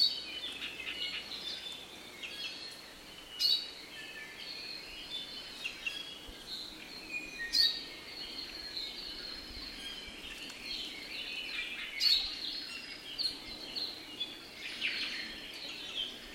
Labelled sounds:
Hawaii Creeper (Loxops mana)